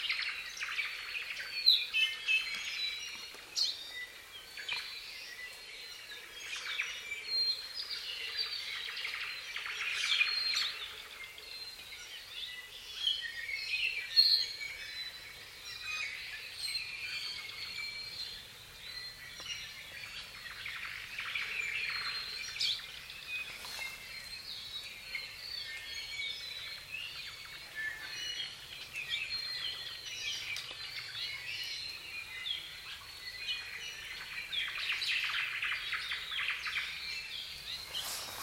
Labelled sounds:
Hawaii Creeper (Loxops mana)
- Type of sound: call
- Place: Station 11-21, Nauhi Experiment Station, Honohina Tract, Hakalau Forest NWR, Hawaii County, Hawaii, United States
- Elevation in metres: 1600
- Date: 2013-03-27 07:27
- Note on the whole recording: Quiet calls of a foraging Hawai'i Creeper at 0:03 0:10 0:22 and 0:55, and a distant creeper song at 0:57. Near station 11-21, Nauhi Experiment Station, Honohina Tract, Hakalau Forest NWR, recorded during the 2013 Hakalau Forest Bird Survey. Sony PCM-M10, internal microphones, converted from LPCM 96/16 WAV format using Audacity, and high-pass filtered with settings 1kHz, 6dB